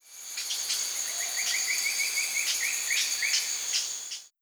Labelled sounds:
Buff-throated Woodcreeper (Xiphorhynchus guttatus)
- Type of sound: song
- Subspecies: polystictus
- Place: Brownsberg Natuurpark, Brokopondo, Suriname
- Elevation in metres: 480
- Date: 2023-03-04 12:00